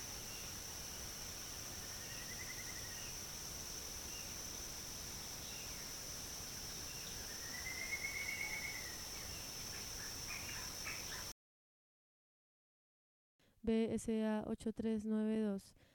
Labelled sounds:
Rusty-breasted Antpitta (Grallaricula ferrugineipectus)